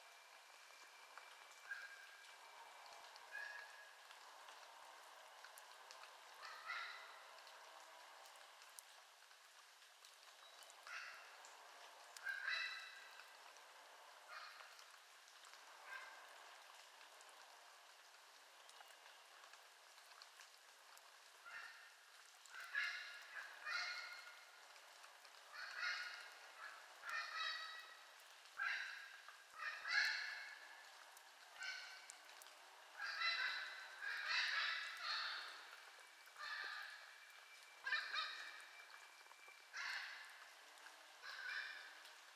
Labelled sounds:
Eared Quetzal (Euptilotis neoxenus)
- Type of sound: song